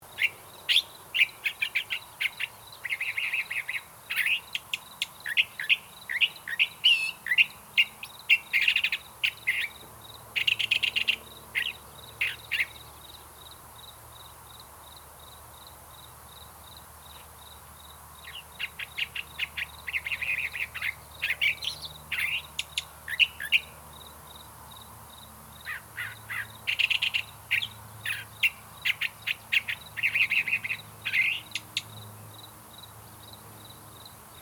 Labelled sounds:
California Thrasher (Toxostoma redivivum)
- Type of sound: song
- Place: Ronald W. Casper Regional Park, Orange County, California, United States
- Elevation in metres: 140
- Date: 2023-05-18 17:00